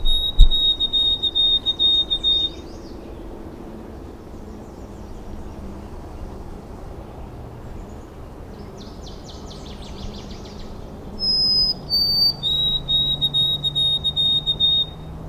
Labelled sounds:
White-throated Sparrow (Zonotrichia albicollis)
- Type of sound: song